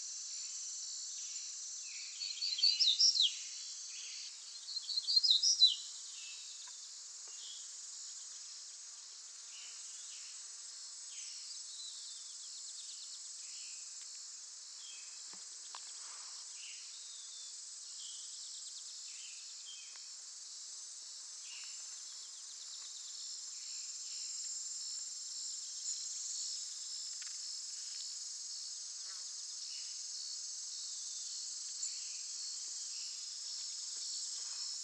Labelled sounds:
Black-throated Grey Warbler (Setophaga nigrescens)
- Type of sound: song